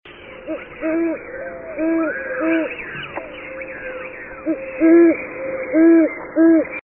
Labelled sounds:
Great Horned Owl (Bubo virginianus)
- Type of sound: song
- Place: Rancho Loreto, San Fernando, Tamaulipas, Mexico
- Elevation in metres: 50
- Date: 2008-10-05 05:30